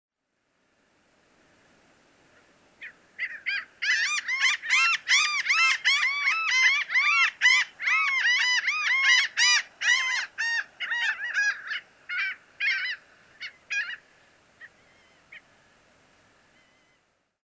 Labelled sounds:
Large-billed Tern (Phaetusa simplex)
- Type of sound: song
- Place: Reserva Rincon Santa Maria, Ituzaingo, Corrientes, Argentina